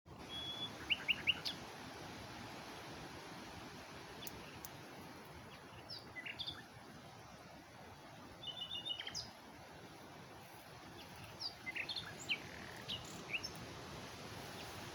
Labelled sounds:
Common Nightingale (Luscinia megarhynchos)
- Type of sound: song
- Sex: male
- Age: adult
- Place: Arrondissement de Chartres (near Saint-Prest), Eure-et-Loir, Centre-Val de Loire, France
- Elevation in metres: 160
- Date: 2021-04-06 13:36